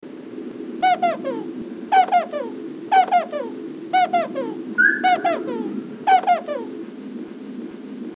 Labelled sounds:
White-throated Tapaculo (Scelorchilus albicollis)
- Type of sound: song
- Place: PN La Campana, Chile
- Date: 2010-02-12 10:40